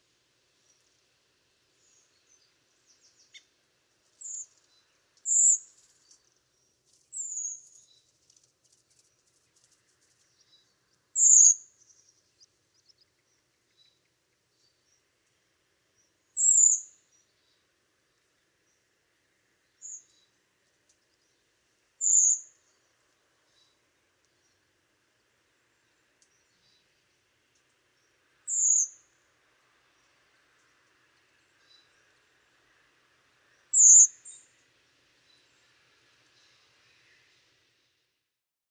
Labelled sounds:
Redwing (Turdus iliacus)